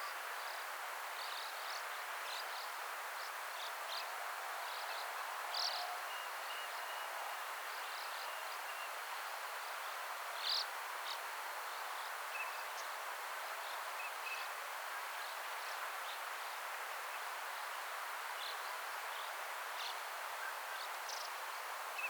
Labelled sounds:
Chilean Swallow (Tachycineta leucopyga)
- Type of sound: call